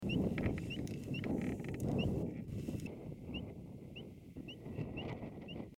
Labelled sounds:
Eurasian Dotterel (Charadrius morinellus)
- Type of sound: call
- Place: Aberdeenshire, Scotland, United Kingdom
- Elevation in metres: 850
- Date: 2011-06-03 10:00